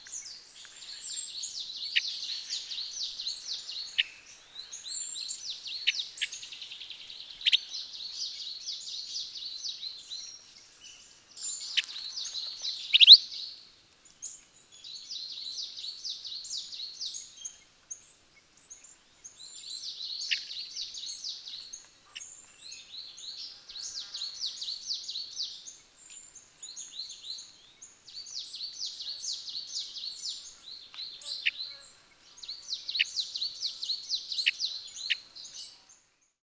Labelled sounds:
Long-tailed Minivet (Pericrocotus ethologus)
- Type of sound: call
- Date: 2019-04-20 5:56